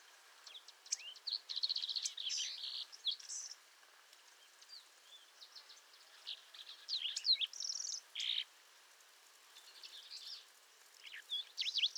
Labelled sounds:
Green-tailed Towhee (Pipilo chlorurus)